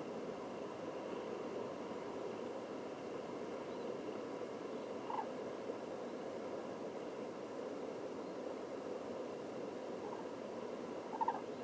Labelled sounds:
Common Crane (Grus grus)
- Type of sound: nocturnal flight call